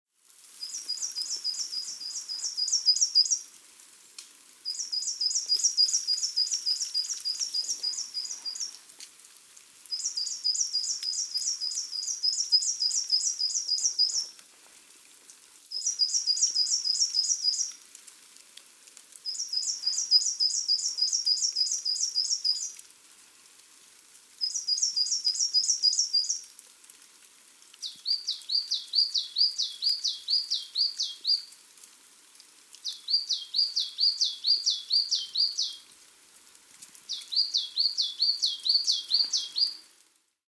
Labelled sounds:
Coal Tit (Periparus ater)
- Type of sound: song
- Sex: male
- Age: adult
- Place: Rotlia Stange, County of Hedmark, Norway
- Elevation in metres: 150
- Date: 2020-03-05 13:40